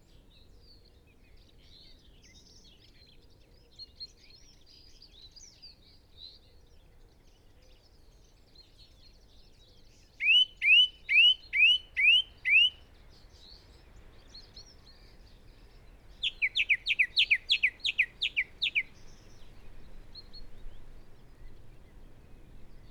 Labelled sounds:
Song Thrush (Turdus philomelos)
- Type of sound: song